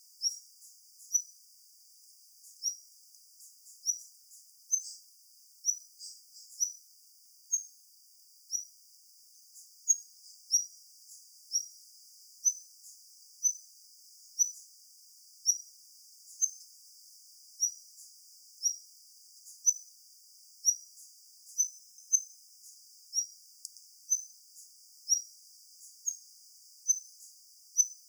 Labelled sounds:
Blue-throated Mountaingem (Lampornis clemenciae)
- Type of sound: seep song